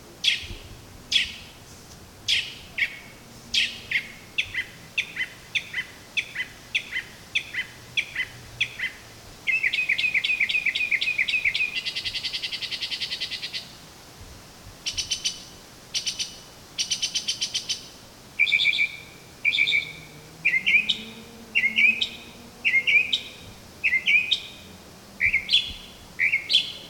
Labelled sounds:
Northern Mockingbird (Mimus polyglottos)
- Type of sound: song